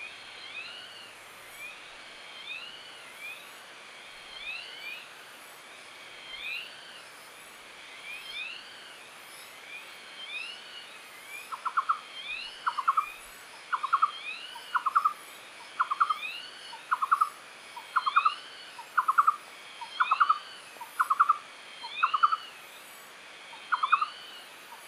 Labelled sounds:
Moustached Barbet (Psilopogon incognitus)
- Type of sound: song